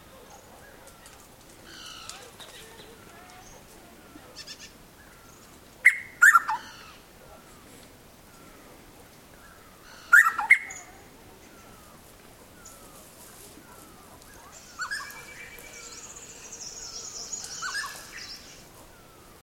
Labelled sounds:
Rusty-cheeked Scimitar Babbler (Erythrogenys erythrogenys)
- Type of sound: song